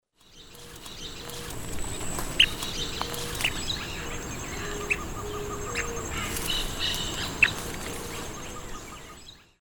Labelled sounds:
Wilson's Plover (Charadrius wilsonia)
- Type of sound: call
- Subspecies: beldingi
- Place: Manabí: La Segua marsh (Chone lakes), Ecuador
- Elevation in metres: 20